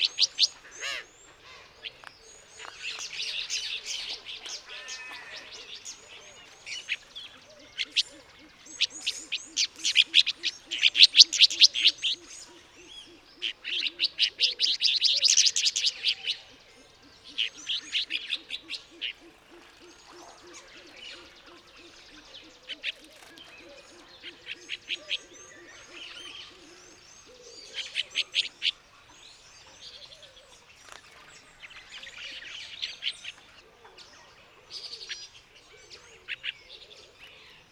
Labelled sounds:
Green-backed Eremomela (Eremomela canescens)